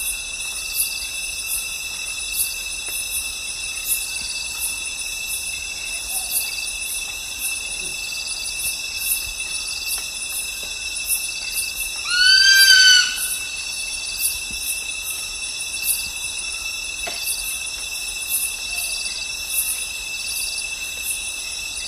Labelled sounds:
Buffy Fish Owl (Ketupa ketupu)
- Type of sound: song